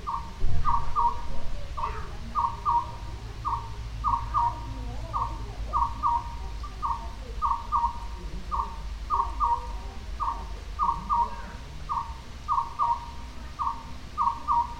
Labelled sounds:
Oriental Scops Owl (Otus sunia)
- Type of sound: song